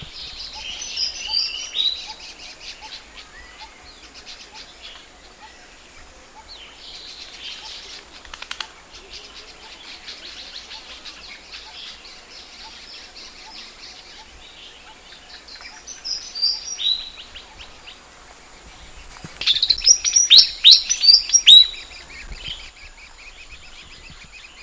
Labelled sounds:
Malaysian Pied Fantail (Rhipidura javanica)
- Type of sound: call
- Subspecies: longicauda
- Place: Kuala Selangor, Selangor, Malaysia
- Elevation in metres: 20
- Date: 2014-06-27 09:30